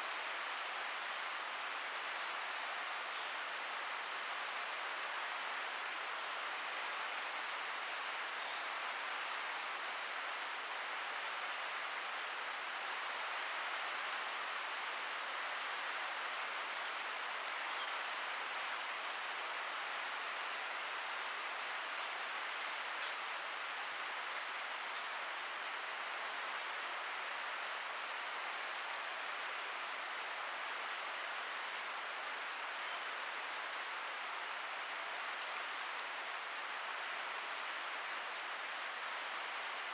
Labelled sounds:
Brown Violetear (Colibri delphinae)
- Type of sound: song